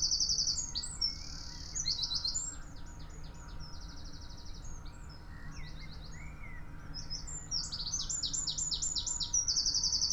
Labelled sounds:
Eurasian Wren (Troglodytes troglodytes)
- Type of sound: song